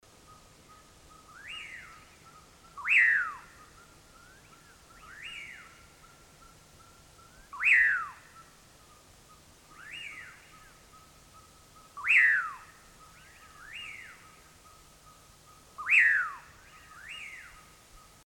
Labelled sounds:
Pauraque (Nyctidromus albicollis)
- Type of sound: song
- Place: Parque Nacional Palo Verde, Bagaces, Guanacaste, Costa Rica
- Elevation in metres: 10
- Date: 1988-03-15 05:30
- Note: All my CR recordings 1988 were made with a Sony TCM-3 tape recorder, before crumbling up these were digitally remastered in 2007